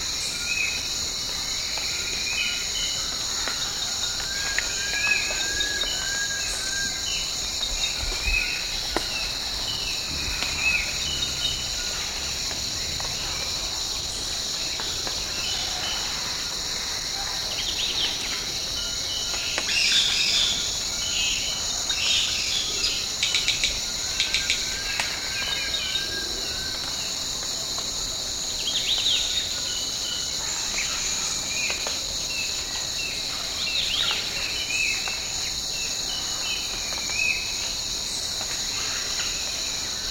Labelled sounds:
Fasciated Antshrike (Cymbilaimus lineatus)